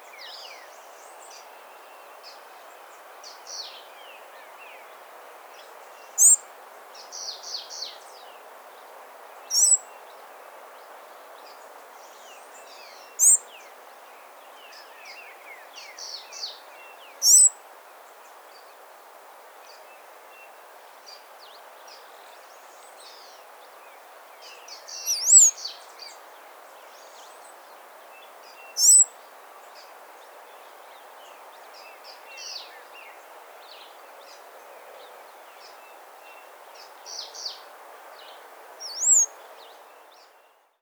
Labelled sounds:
Little Inca Finch (Incaspiza watkinsi)